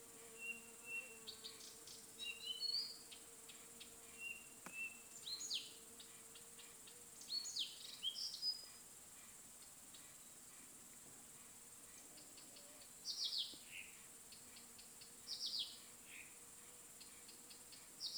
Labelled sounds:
Blyth's Reed Warbler (Acrocephalus dumetorum)
- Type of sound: song